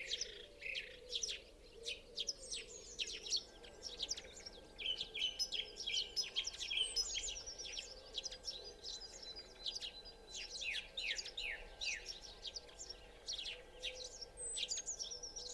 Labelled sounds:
Eurasian Blue Tit (Cyanistes caeruleus)
- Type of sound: song